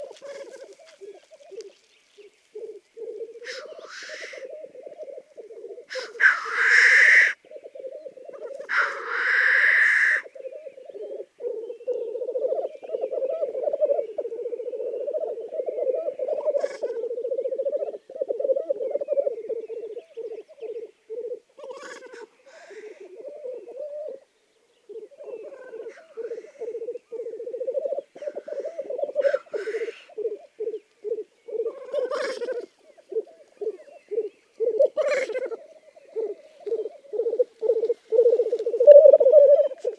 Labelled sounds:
Black Grouse (Lyrurus tetrix)